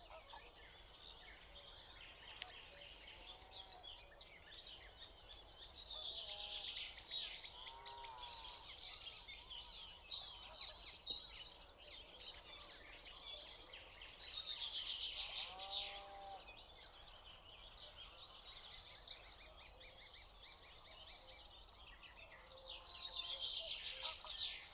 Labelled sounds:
Red-breasted Flycatcher (Ficedula parva)
- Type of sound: song